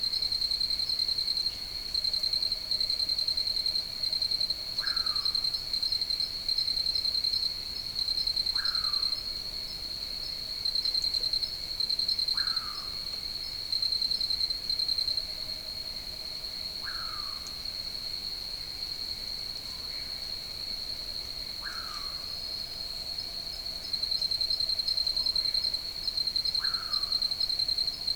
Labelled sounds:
Ocellated Poorwill (Nyctiphrynus ocellatus)
- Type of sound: song